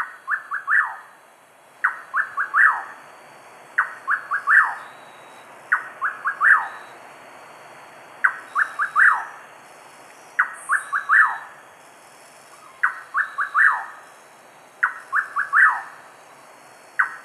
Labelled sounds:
Rufous Nightjar (Antrostomus rufus)
- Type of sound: song